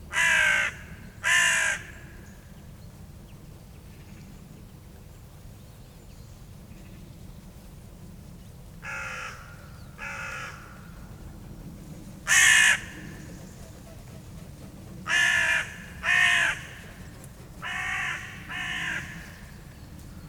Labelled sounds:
Hooded Crow (Corvus cornix)